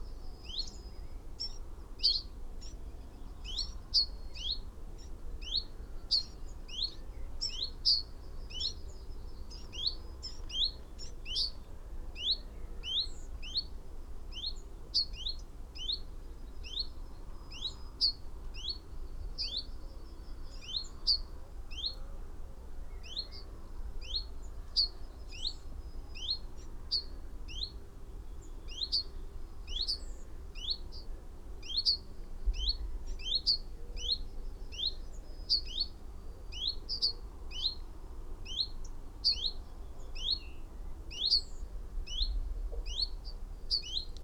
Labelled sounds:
Common Chiffchaff (Phylloscopus collybita)